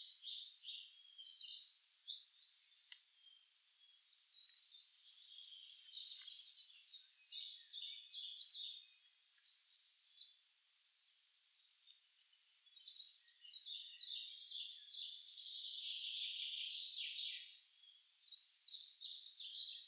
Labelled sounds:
Common Firecrest (Regulus ignicapilla)
- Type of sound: song